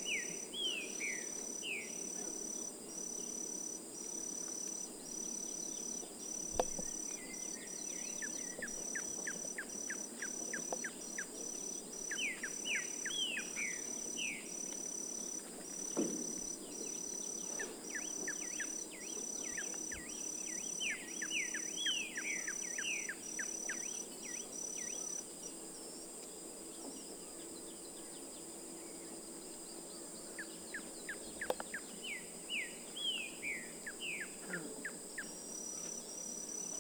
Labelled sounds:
Green-winged Saltator (Saltator similis)
- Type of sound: song